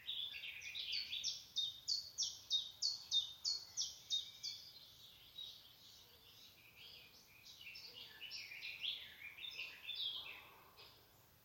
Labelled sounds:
Common Chiffchaff (Phylloscopus collybita)
- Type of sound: song